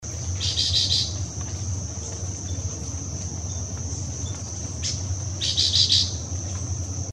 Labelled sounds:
Chestnut-bellied Euphonia (Euphonia pectoralis)
- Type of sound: song
- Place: Sitio Itabatatinga, Guarujá, São Paulo State, Brazil
- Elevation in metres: 20
- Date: 2019-04-08 07:30